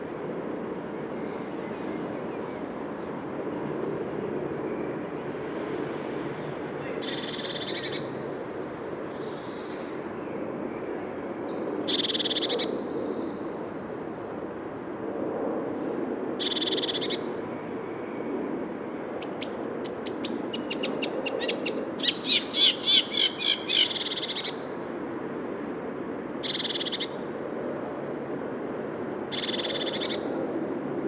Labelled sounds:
Eurasian Reed Warbler (Acrocephalus scirpaceus)
- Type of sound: song